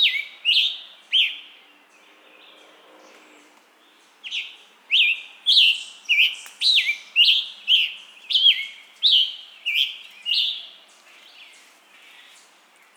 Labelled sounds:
Scarlet Tanager (Piranga olivacea)